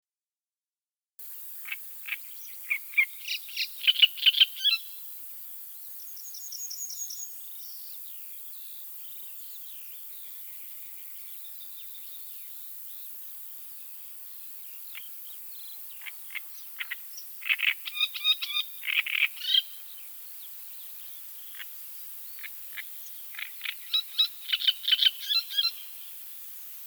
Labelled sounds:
Great Reed Warbler (Acrocephalus arundinaceus)
- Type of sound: song
- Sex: male
- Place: Schilfweiher (reed) near Finning, Landsberg/L., Oberbayern, Bayern, Germany
- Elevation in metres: 650
- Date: 2018-06-19 10:26
- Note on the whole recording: late in last year, June 23, two Great Reed Warbler appeared for the first time in this area. This year the first one appeared on May third. In this recording one Great Reed W. sings in little distance to the microphone, the other in the oppposite corner of the reed. The third one, probably a female, only sang twice with a weaker voice. Look at XC422020 and XC422019